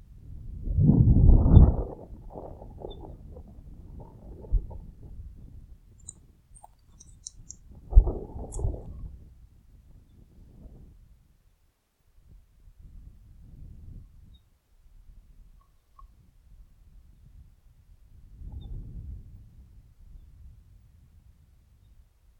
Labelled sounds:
Syrian Serin (Serinus syriacus)
- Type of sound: flight call